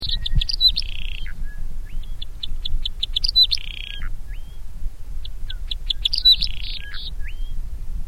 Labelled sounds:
Dune Lark (Calendulauda erythrochlamys)
- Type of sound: call
- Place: Rooibank, Namibia
- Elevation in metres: 130
- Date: 2009-11-12 06:37